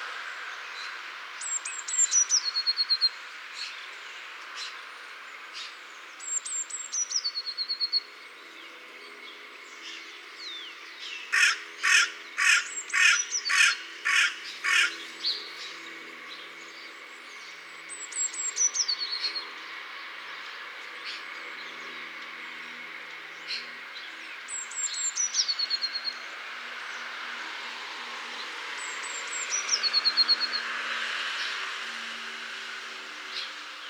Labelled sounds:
Eurasian Blue Tit (Cyanistes caeruleus)
- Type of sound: song